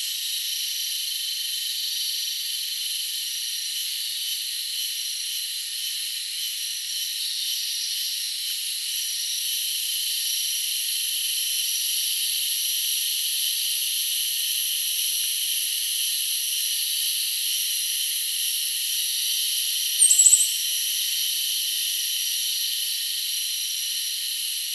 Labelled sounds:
Yellow-breasted Flowerpecker (Prionochilus maculatus)
- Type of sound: song